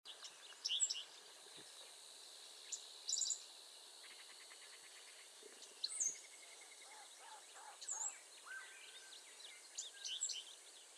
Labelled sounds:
Five-striped Sparrow (Amphispizopsis quinquestriata)
- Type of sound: song
- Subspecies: septentrionalis
- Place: Road to Santa Rosa at km 243 on Hwy 16, Sonora, Mexico
- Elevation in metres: 800
- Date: 2018-07-29 09:14
- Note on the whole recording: quiet, tentative songs; interval shortened at 1:20; called individual No 3 recorded today of three